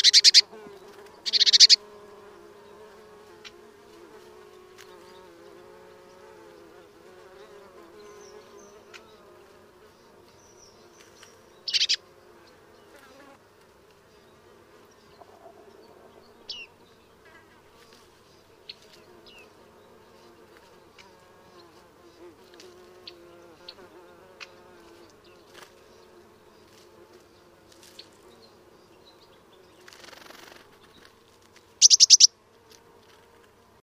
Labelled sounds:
Eurasian Blue Tit (Cyanistes caeruleus)
- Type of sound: call